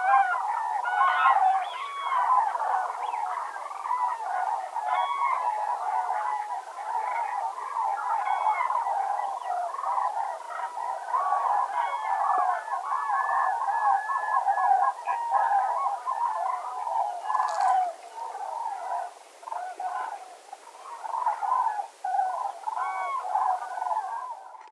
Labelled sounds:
Common Crane (Grus grus)